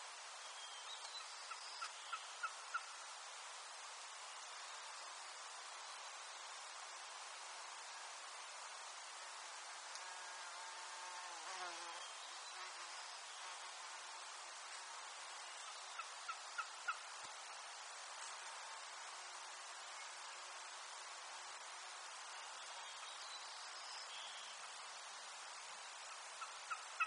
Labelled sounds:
Wilson's Snipe (Gallinago delicata)
- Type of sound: call